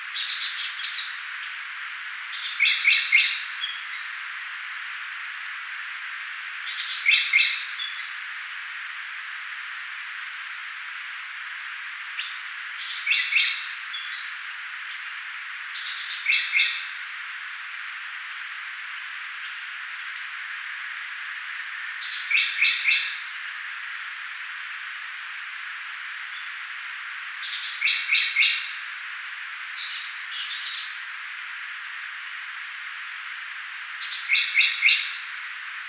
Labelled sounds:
Common Square-tailed Drongo (Dicrurus ludwigii)
- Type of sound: call